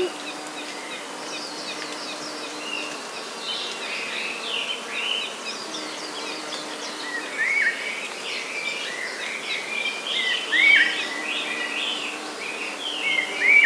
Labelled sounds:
Large Hawk-Cuckoo (Hierococcyx sparverioides)
- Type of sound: song